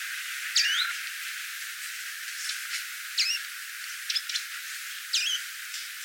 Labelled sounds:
Pallas's Leaf Warbler (Phylloscopus proregulus)
- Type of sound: call
- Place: Haarlem, Haarlem, Noord-Holland, Netherlands
- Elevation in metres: 10
- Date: 2019-04-05 11:59